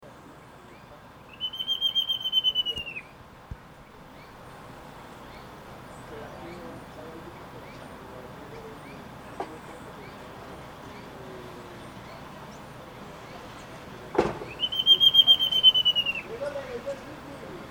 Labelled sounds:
Slaty-crowned Antpitta (Grallaricula nana)
- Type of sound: song
- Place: Herveo, Tolima, Colombia
- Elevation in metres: 3700
- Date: 2017-08-11 17:00